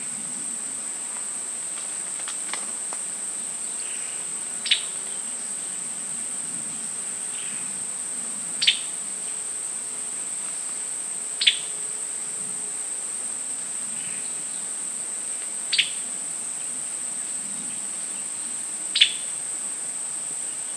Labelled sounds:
Summer Tanager (Piranga rubra)
- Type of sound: call
- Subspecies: cooperi
- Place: Havasu National Wildlife Refuge (near Topock), Mohave, Arizona, United States
- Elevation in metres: 140
- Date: 2014-08-13 07:30
- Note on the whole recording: In cottonwood/willow plantings. High pass filter ran and amplified